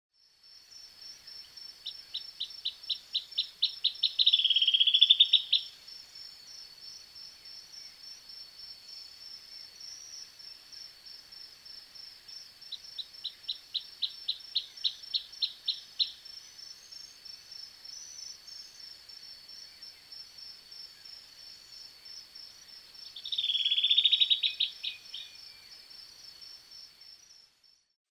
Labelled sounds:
Lesser Woodcreeper (Xiphorhynchus fuscus)
- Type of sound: song
- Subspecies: fuscus
- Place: Yacutinga Lodge, Andresito, Misiones, Argentina